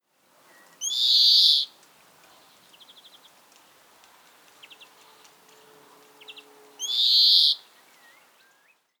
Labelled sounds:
European Greenfinch (Chloris chloris)
- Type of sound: song
- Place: Souel, Tarn, Occitanie, France
- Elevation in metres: 300
- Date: 2017-03-26 19:30